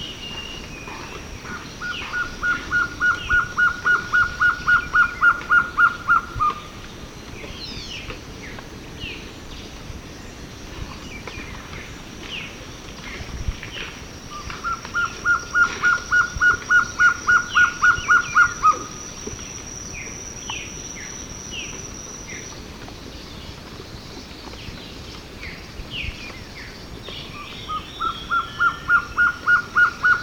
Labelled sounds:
Gartered Trogon (Trogon caligatus)
- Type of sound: song